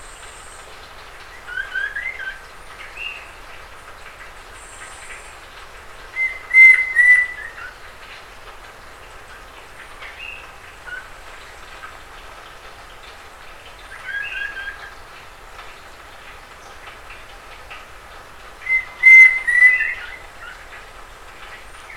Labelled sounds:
Yellow-breasted Antpitta (Grallaria flavotincta)
- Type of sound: song